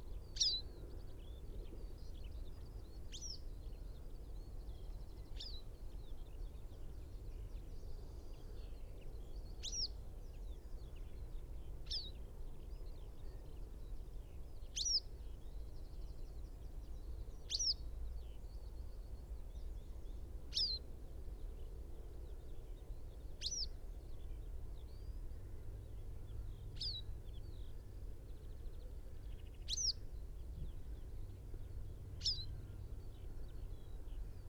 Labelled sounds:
Western Yellow Wagtail (Motacilla flava)